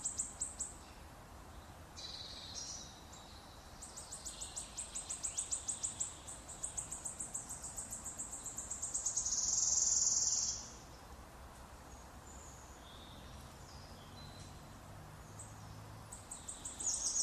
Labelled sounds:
Wood Warbler (Phylloscopus sibilatrix)